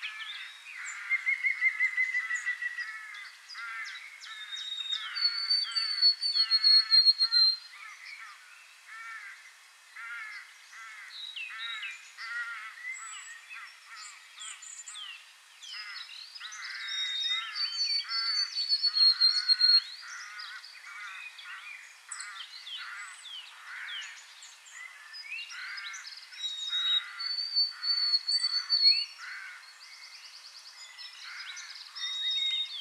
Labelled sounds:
White-throated Sparrow (Zonotrichia albicollis)
- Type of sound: song